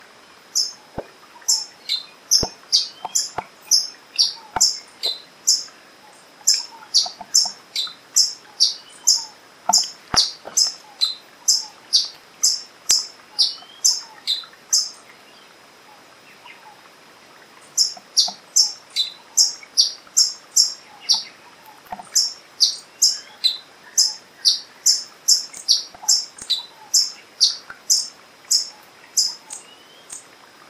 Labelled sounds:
White-vented Violetear (Colibri serrirostris)
- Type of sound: song
- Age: adult
- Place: Santa Rita do Novo Destino, Goiás, Chácara Jayrson, Brazil
- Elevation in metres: 500
- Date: 2020-06-25 6:50